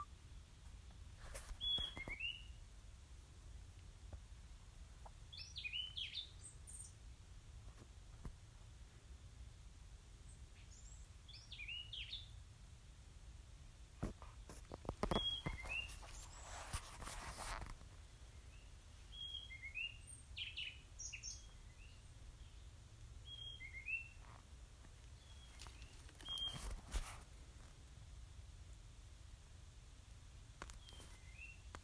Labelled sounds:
Orange Ground Thrush (Geokichla gurneyi)
- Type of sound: song
- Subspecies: raineyi
- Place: Meru, Arusha Region, Tanzania
- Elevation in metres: 2930
- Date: 2020-09-12 13:00